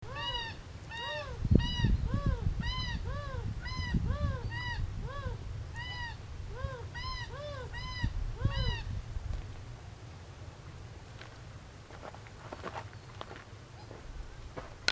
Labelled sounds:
Least Grebe (Tachybaptus dominicus)
- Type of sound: call
- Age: juvenile
- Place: Camino hacia La Berbería, Choluteca, Honduras
- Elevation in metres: 0
- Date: 2018-01-03 01:30
- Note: Juvenile & Adult calling